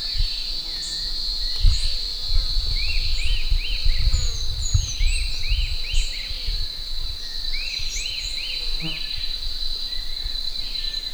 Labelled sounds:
Rufous-tailed Attila (Attila phoenicurus)
- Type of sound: song